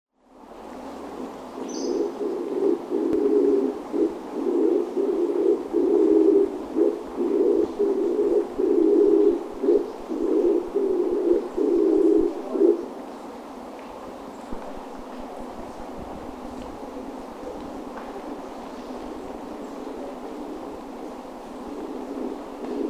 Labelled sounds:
Bolle's Pigeon (Columba bollii)
- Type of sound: song
- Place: Isla de la Palma (near Puntallana), Santa Cruz de Tenerife, Canarias, Spain
- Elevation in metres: 600
- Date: 2012-12-10 10:00